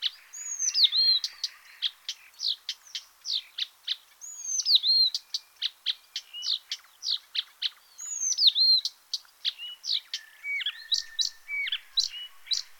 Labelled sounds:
Blyth's Reed Warbler (Acrocephalus dumetorum)